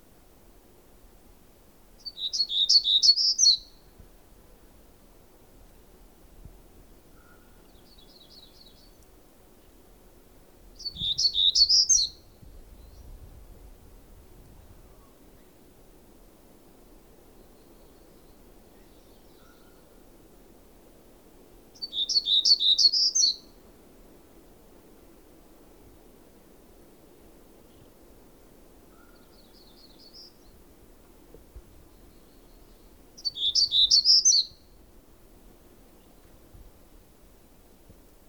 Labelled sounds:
Black-throated Grey Warbler (Setophaga nigrescens)
- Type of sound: song